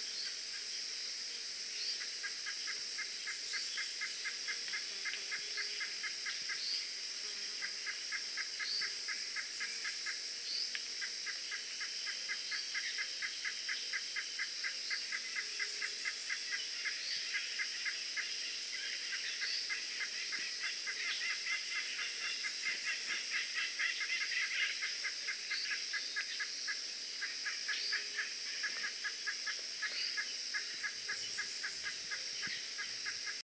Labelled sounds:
Rio de Janeiro Antbird (Cercomacra brasiliana)
- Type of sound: song